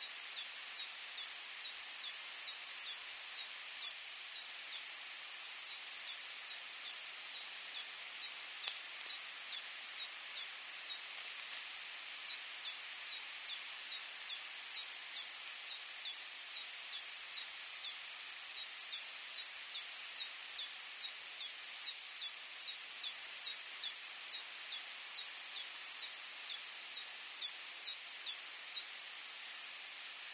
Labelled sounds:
White-eared Hummingbird (Basilinna leucotis)
- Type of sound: call